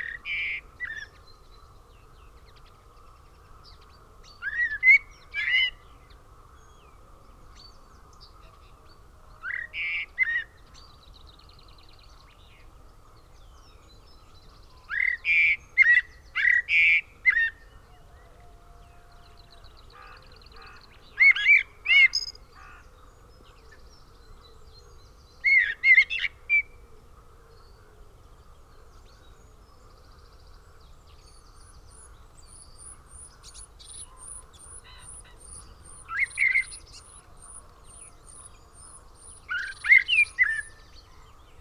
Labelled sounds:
Common Blackbird (Turdus merula)
- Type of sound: song